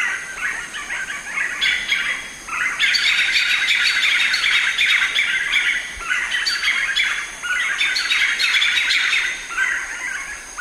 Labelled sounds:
White-fronted Nunbird (Monasa morphoeus)
- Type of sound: song